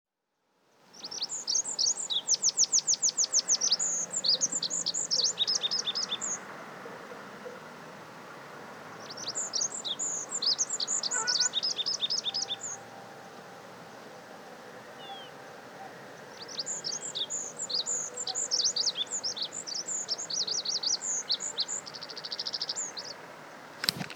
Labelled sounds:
Olive-backed Pipit (Anthus hodgsoni)
- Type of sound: song
- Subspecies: hodgsoni
- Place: Pangolakha WLS, East Sikkim, Sikkim, India
- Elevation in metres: 3700
- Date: 2021-03-22 08:31